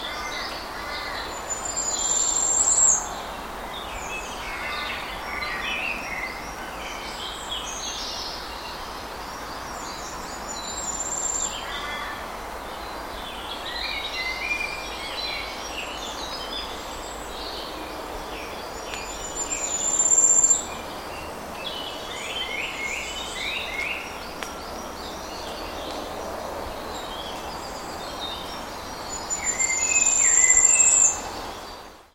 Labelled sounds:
Common Firecrest (Regulus ignicapilla)
- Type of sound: song